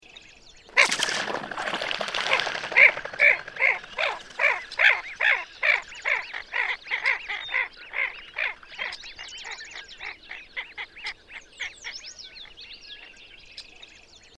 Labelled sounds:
Common Goldeneye (Bucephala clangula)
- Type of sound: call
- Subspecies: americana
- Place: Browns Lake, Beltrami Island State Forest, Lake of the Woods Co., Minnesota, United States
- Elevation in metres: 390
- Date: 2012-06-07 06:20
- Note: calls from two female plumaged birds as they flushed